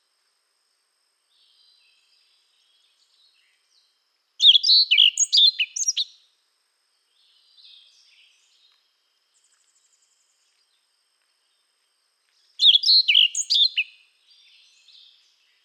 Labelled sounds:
Orange-billed Nightingale-Thrush (Catharus aurantiirostris)
- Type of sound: song